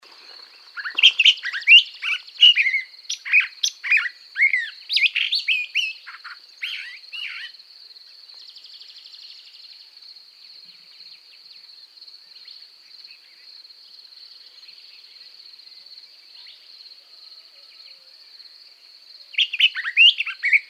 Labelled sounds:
Curve-billed Thrasher (Toxostoma curvirostre)
- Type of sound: song
- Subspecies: celsum
- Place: Portal, Arizona, United States
- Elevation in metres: 1400
- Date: 2014-07-07 04:43
- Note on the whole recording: same individual as recorded yesterday morning